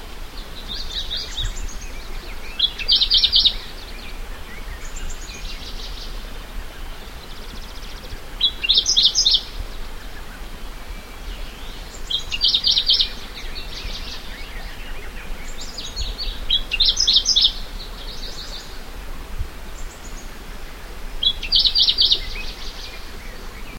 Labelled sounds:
Grey-crowned Warbler (Phylloscopus tephrocephalus)
- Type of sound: song